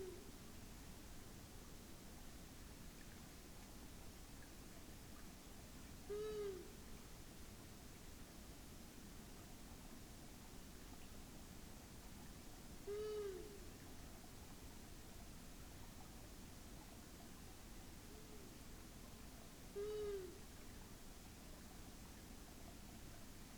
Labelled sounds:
Long-eared Owl (Asio otus)